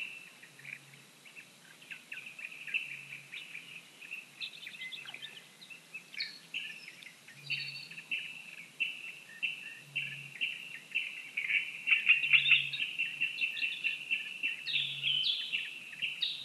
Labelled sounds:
Water Rail (Rallus aquaticus)
- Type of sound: song